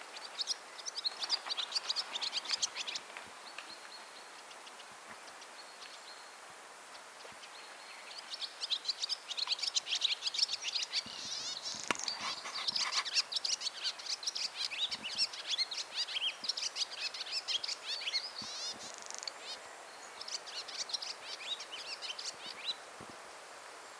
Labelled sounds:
Barn Swallow (Hirundo rustica)
- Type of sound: song
- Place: Inch, County Cork, Ireland
- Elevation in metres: 10
- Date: 2018-04-19 12:03
- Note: Some song-like notes from a presumed male in flight. High pass filter applied below 2kHz